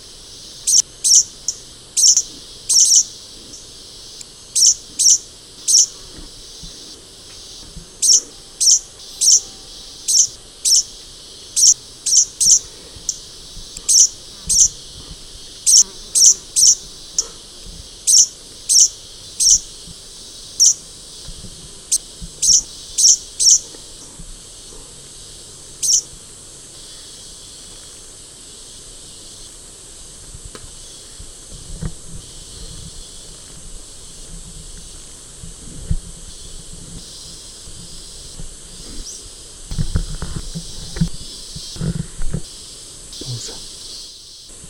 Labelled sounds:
Long-billed Hermit (Phaethornis longirostris)
- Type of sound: song